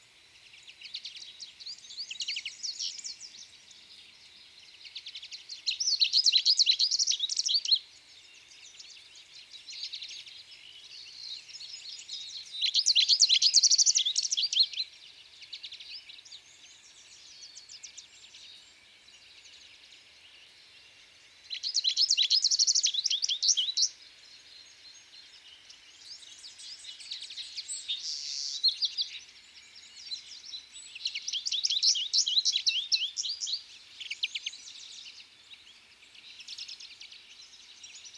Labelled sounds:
American Goldfinch (Spinus tristis)